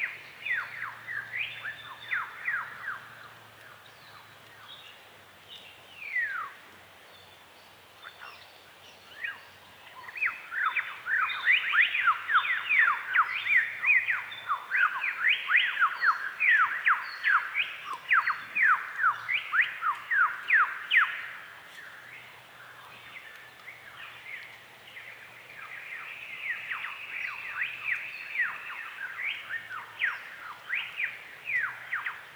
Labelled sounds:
Superb Lyrebird (Menura novaehollandiae)
- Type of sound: song